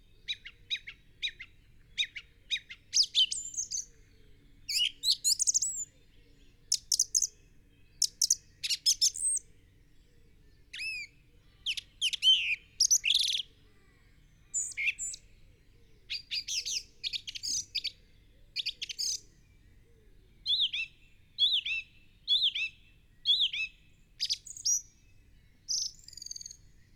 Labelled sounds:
Song Thrush (Turdus philomelos)
- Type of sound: song